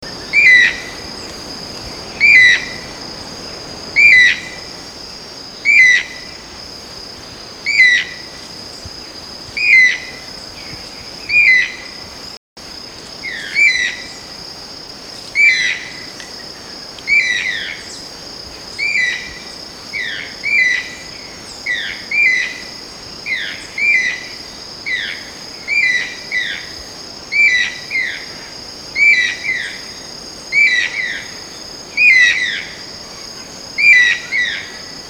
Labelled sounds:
Channel-billed Toucan (Ramphastos vitellinus)
- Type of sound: song
- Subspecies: culminatus
- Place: Chapada dos Guimaraes, MT, Brazil
- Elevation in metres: 800
- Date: 1993-07-24 00:35
- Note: first a single bird, then a duet